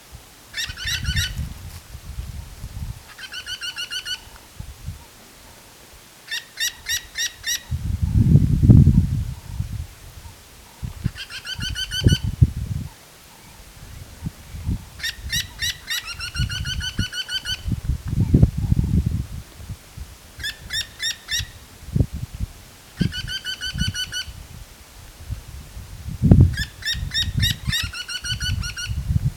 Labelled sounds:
Red-throated Wryneck (Jynx ruficollis)
- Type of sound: call
- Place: Grahamstown, Western District, Eastern Cape, South Africa
- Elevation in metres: 460
- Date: 2015-06-06 11:00
- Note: Calls given in duet between two birds from elevated perches above typical karooid habitat